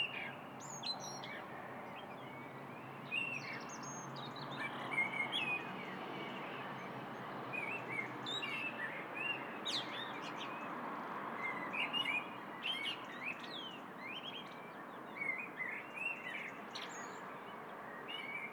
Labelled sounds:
Common Blackbird (Turdus merula)
- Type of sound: song